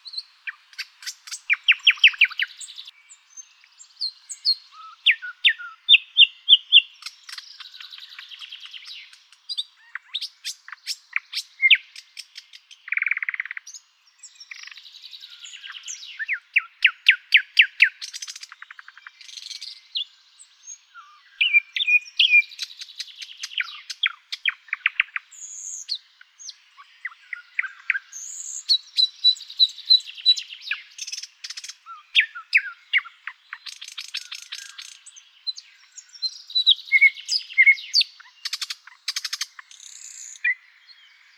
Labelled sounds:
Thrush Nightingale (Luscinia luscinia)
- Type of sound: song